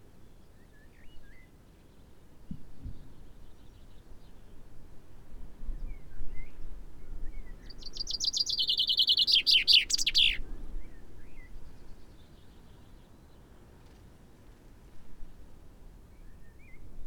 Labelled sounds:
Common Chaffinch (Fringilla coelebs)
- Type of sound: song